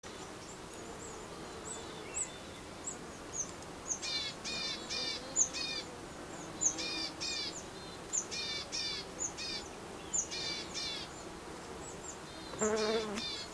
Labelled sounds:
Willow Tit (Poecile montanus)
- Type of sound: call, autumn migartion flock call
- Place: Vorotynsky District, Nizhny Novgorod Oblast, Russian Federation
- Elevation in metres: 70
- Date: 2019-08-21 07:00